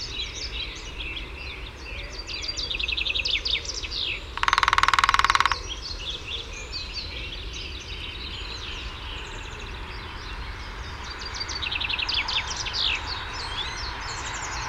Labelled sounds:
Lesser Spotted Woodpecker (Dryobates minor)
- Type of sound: drumming